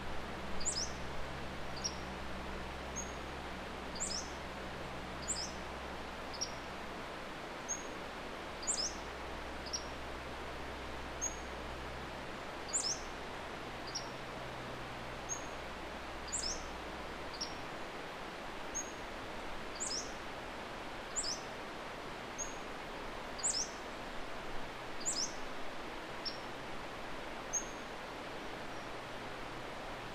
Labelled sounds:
Pacific-slope Flycatcher (Empidonax difficilis)
- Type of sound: song